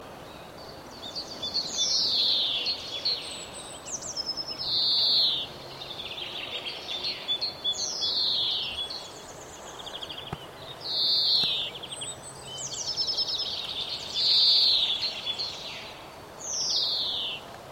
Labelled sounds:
European Greenfinch (Chloris chloris)
- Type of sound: song
- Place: Kotten, Winterswijk, Gelderland, Netherlands
- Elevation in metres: 40
- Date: 2017-04-18 08:00